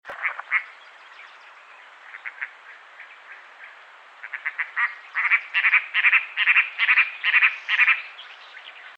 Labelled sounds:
Broad-billed Roller (Eurystomus glaucurus)
- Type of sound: call
- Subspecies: glaucurus
- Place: Ampijoroa Station, Ankarafonsika NP, Mahajanga Prov., Madagascar
- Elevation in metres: 120
- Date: 2010-11-21 11:53